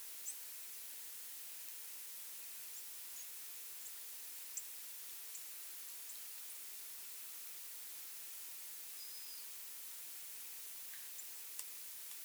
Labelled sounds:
Yellow-scarfed Tanager (Iridosornis reinhardti)
- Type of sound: call